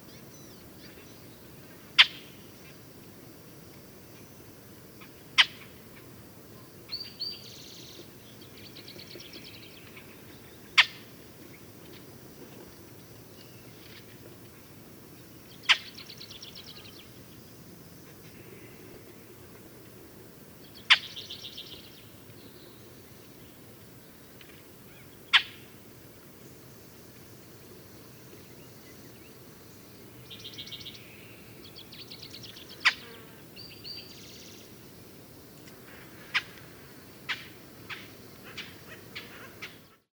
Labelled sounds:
Scott's Oriole (Icterus parisorum)